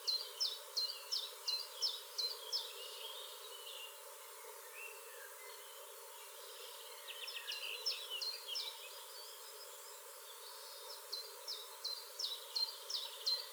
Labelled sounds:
Common Chiffchaff (Phylloscopus collybita)
- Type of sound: song